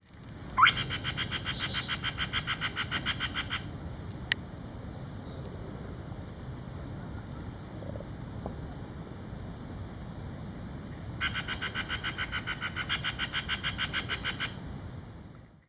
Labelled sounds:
Rusty-cheeked Scimitar Babbler (Erythrogenys erythrogenys)
- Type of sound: song
- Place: Kathmandu (near Budhanilkantha), Bagmati, Central Development Region, Nepal
- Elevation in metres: 2000
- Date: 2019-06-21 11:30